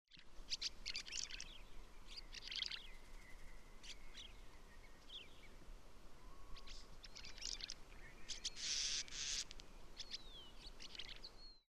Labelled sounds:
Tree Martin (Petrochelidon nigricans)
- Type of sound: song
- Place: Flinders Ranges, South Australia, Australia
- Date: 2023-10-23 07:00